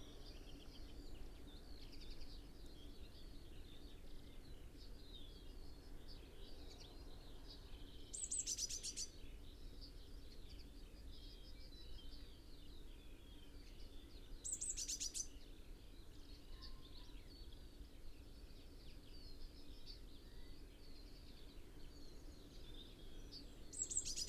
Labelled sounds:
Eurasian Blue Tit (Cyanistes caeruleus)
- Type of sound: call